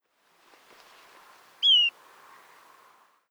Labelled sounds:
European Golden Plover (Pluvialis apricaria)
- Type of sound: flight call
- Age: juvenile
- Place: Lahe, Peipsiääre Parish, Tartu County, Estonia
- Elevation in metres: 40
- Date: 2022-09-18 09:30